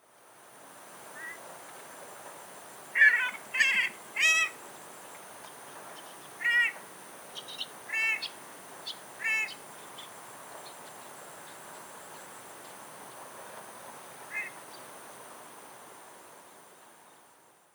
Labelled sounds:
Grey-headed Swamphen (Porphyrio poliocephalus)
- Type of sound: call
- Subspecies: viridis
- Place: That Luang lake & fields, Vientiane Prefecture, Laos
- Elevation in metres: 170
- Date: 2022-02-11 08:00
- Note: 2-3 birds present